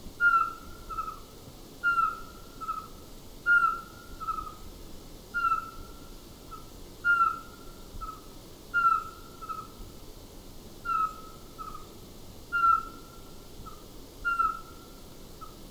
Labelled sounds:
Eurasian Pygmy Owl (Glaucidium passerinum)
- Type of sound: song